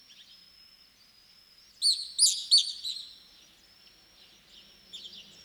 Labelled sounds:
Pallid Swift (Apus pallidus)
- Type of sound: call, flight call, peep call
- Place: Coria del Río, Sevilla, Andalucía, Spain
- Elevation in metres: 0
- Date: 2018-06-16 08:00